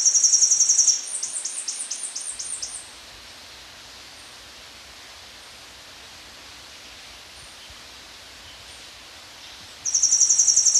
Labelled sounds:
Temminck's Seedeater (Sporophila falcirostris)
- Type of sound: song